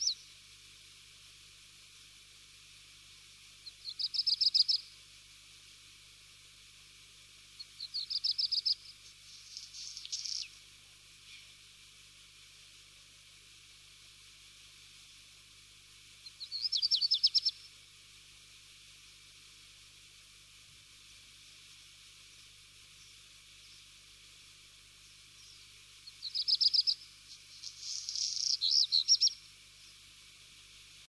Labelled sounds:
Black Redstart (Phoenicurus ochruros)
- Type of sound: song